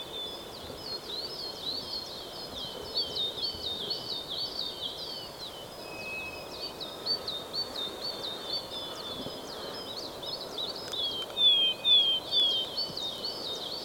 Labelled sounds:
White's Thrush (Zoothera aurea)
- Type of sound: song